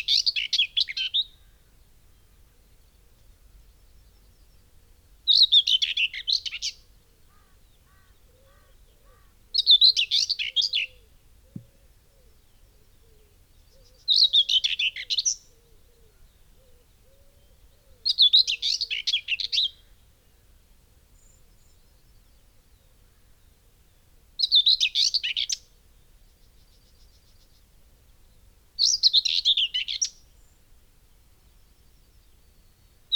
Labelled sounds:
Common Whitethroat (Curruca communis)